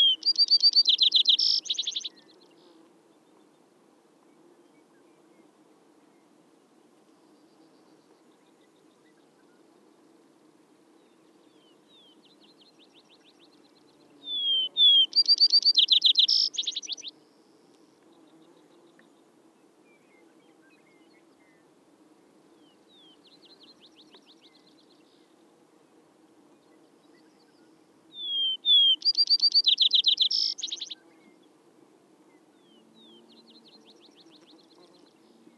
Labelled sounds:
Vesper Sparrow (Pooecetes gramineus)
- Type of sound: song